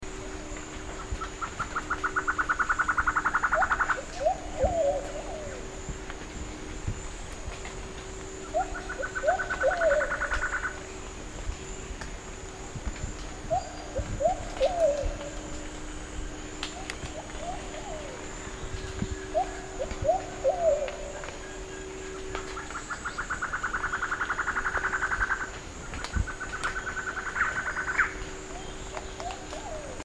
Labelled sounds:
Amazonian Antshrike (Thamnophilus amazonicus)
- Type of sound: song
- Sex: male
- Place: Trairão, Para, Brazil
- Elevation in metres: 110
- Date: 2013-09-26 09:30